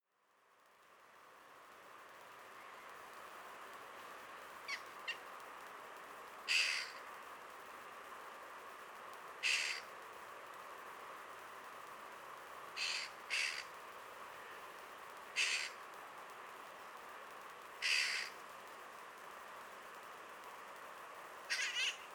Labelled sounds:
Western Jackdaw (Coloeus monedula)
- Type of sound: call
- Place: Bodegraven, Bodegraven-Reeuwijk, Zuid-Holland, Netherlands
- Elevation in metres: 0
- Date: 2022-09-05 6:51